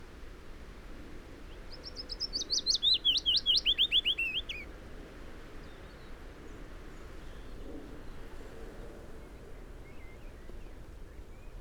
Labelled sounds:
Willow Warbler (Phylloscopus trochilus)
- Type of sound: song
- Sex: male
- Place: Ryedale District (near West Lutton), North Yorkshire, England, United Kingdom
- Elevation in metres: 100
- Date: 2015-05-12 07:22
- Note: Willow warbler song ... not filtered ... parabolic ... recorded close to nest site ... windy